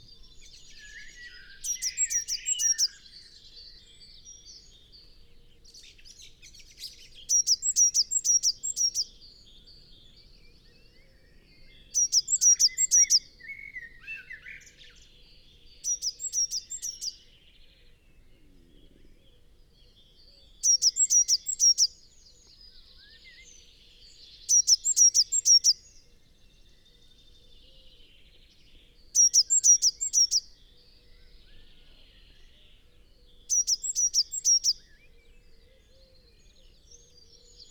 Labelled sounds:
Eurasian Blue Tit (Cyanistes caeruleus)
- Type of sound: song
- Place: Ryedale District (near Helperthorpe), North Yorkshire, England, United Kingdom
- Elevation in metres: 80
- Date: 2015-05-12 05:02